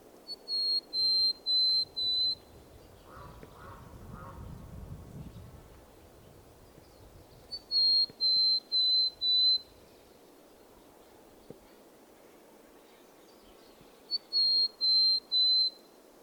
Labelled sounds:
Mountain Chickadee (Poecile gambeli)
- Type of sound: song
- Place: Banning Creek, United States
- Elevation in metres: 1800
- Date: 2014-04-20 08:30
- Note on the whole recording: Natural vocalization from a bird in a short Ponderosa Pine